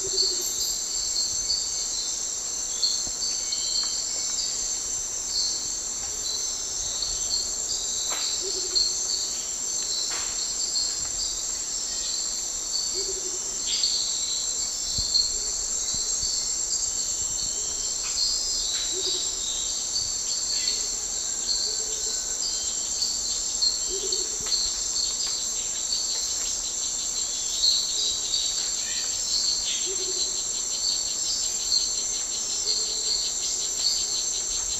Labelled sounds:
Rufous Motmot (Baryphthengus martii)